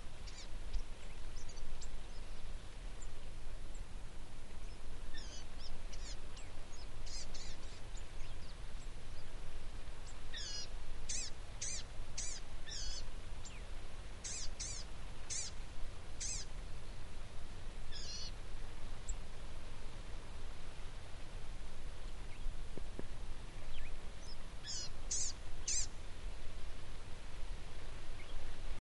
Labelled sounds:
Blue-grey Gnatcatcher (Polioptila caerulea)
- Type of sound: song